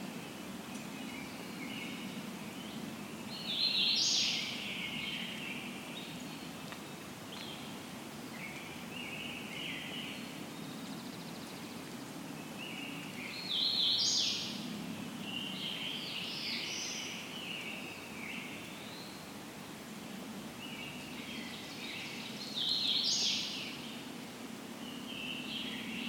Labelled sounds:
Hooded Warbler (Setophaga citrina)
- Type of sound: song